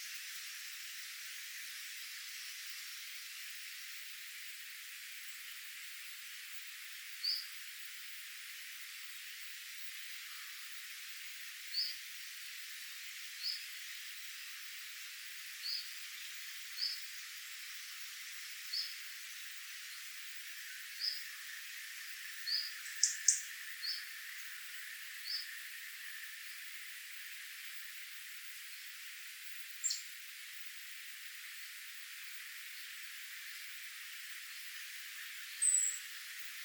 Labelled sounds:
European Robin (Erithacus rubecula)